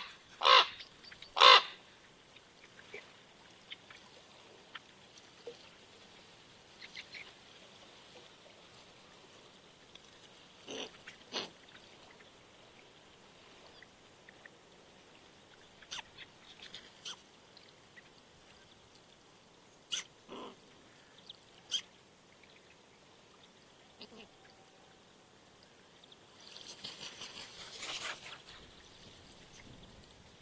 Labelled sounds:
Northern Raven (Corvus corax)
- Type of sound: call